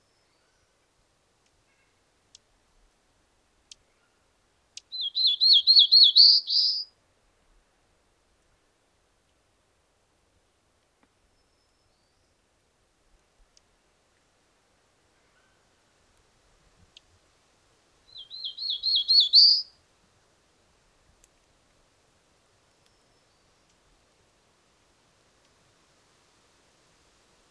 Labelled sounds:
Black-throated Blue Warbler (Setophaga caerulescens)
- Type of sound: song